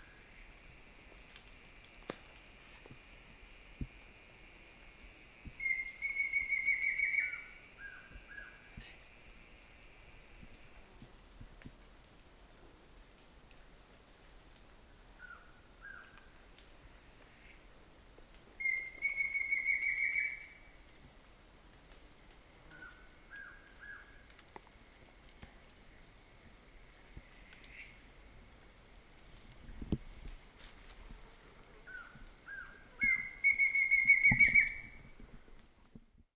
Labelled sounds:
Mayan Antthrush (Formicarius moniliger)
- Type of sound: song